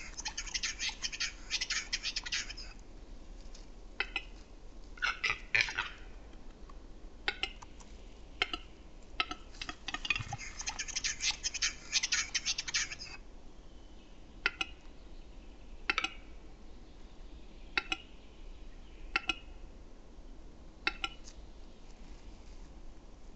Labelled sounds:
Western Capercaillie (Tetrao urogallus)